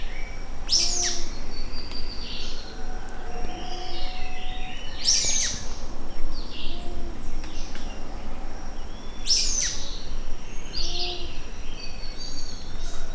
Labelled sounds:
Sulphur-bellied Flycatcher (Myiodynastes luteiventris)
- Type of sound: call
- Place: Pooks Hill Lodge (near Springfield), Cayo District, Belize
- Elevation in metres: 90
- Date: 2023-04-21 07:13